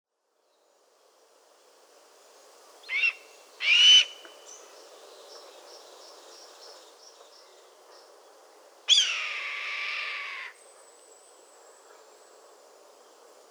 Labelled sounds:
Rufous-tailed Hawk (Buteo ventralis)
- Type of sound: alarm call, flight call
- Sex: female, male
- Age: adult, juvenile
- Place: Contulmo, Arauco, Bío Bío, Chile
- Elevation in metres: 120
- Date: 2014-12-16 11:00